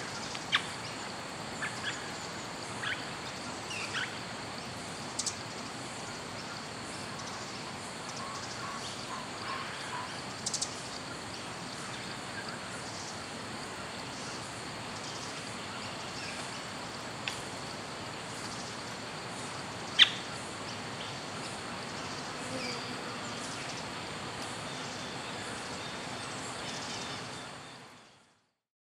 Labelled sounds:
Pale-headed Rosella (Platycercus adscitus)